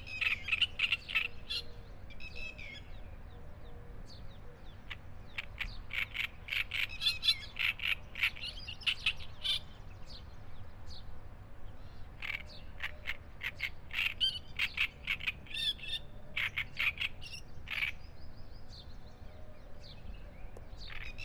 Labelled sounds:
Great Reed Warbler (Acrocephalus arundinaceus)
- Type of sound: song